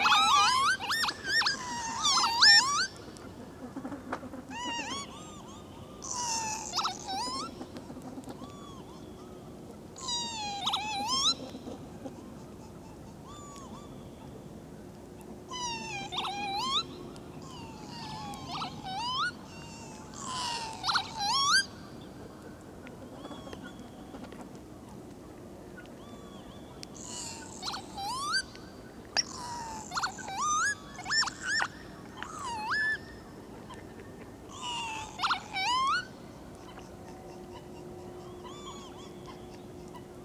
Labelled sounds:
Northern Lapwing (Vanellus vanellus)